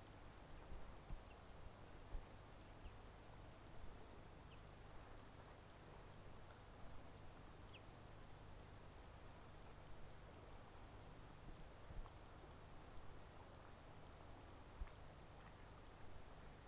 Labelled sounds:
Goldcrest (Regulus regulus)